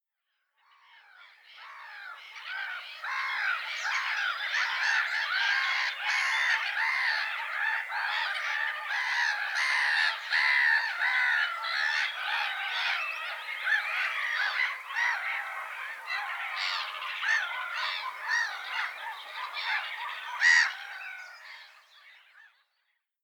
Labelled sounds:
Black-headed Gull (Chroicocephalus ridibundus)
- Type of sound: call
- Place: Zwillbrocker Venn, Vreden, Nordrhein-Westfalen, Germany
- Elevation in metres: 30
- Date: 2015-05-15 17:49